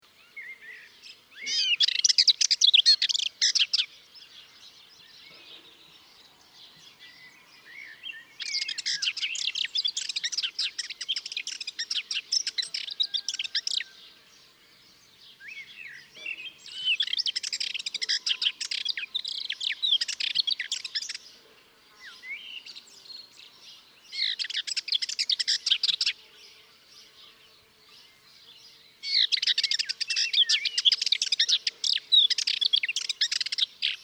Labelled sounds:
Eastern Subalpine Warbler (Curruca cantillans)
- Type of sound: song
- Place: Lesbos Prefecture (near Mithymna), North Aegean, Egeo, Greece
- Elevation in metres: 30
- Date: 2014-05-10 10:00